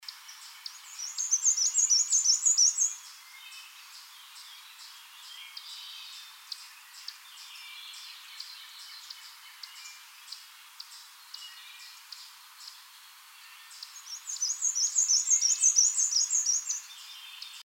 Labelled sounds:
Black-and-white Warbler (Mniotilta varia)
- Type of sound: song
- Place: Cranberry Lake Park, Oakland County, Michigan, United States
- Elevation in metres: 300
- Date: 2016-05-12 08:30